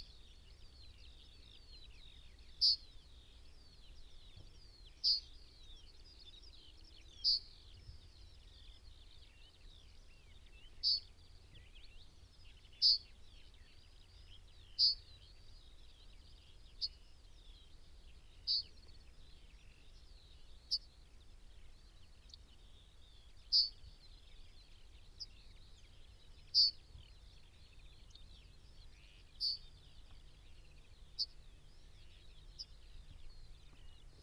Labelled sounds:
Yellowhammer (Emberiza citrinella)
- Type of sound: call